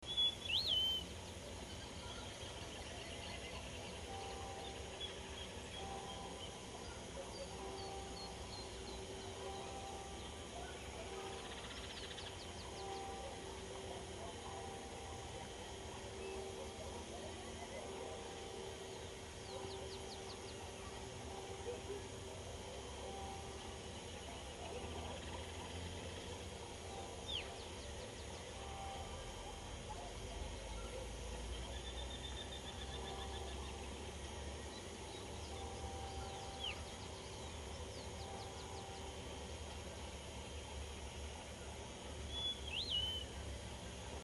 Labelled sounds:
Grey Monjita (Nengetus cinereus)
- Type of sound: call, song
- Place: Minas, Uruguay
- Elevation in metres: 00
- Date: 2006-09-10 7:30